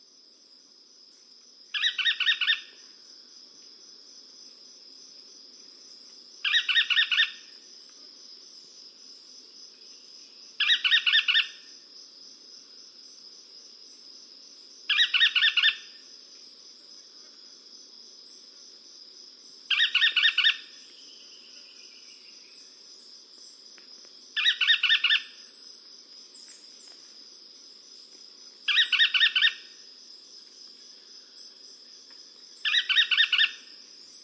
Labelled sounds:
White-eyed Foliage-gleaner (Automolus leucophthalmus)
- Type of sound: call
- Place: RPPN Serra Bonita, Camacan, Bahia., Brazil
- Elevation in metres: 850
- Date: 2017-03-24 09:00